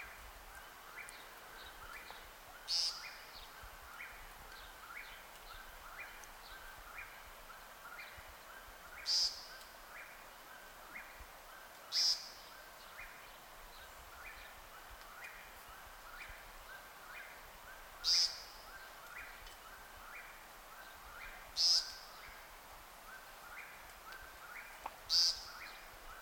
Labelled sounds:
American Woodcock (Scolopax minor)